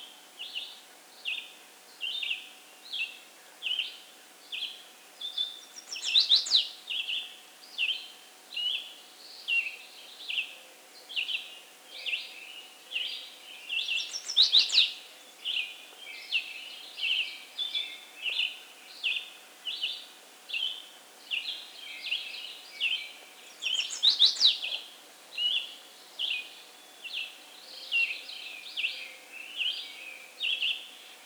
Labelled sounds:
Chestnut-sided Warbler (Setophaga pensylvanica)
- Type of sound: song